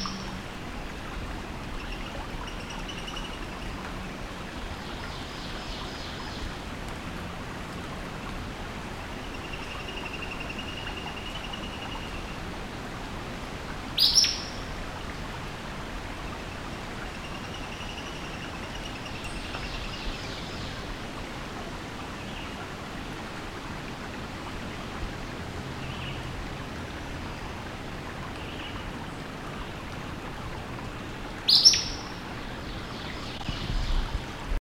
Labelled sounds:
Acadian Flycatcher (Empidonax virescens)
- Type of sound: song